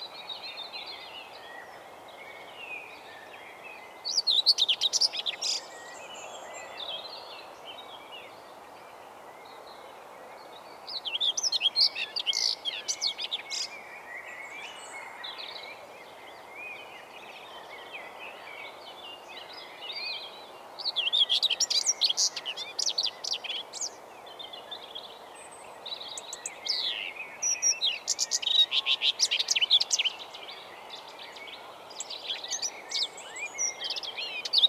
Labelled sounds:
Common Whitethroat (Curruca communis)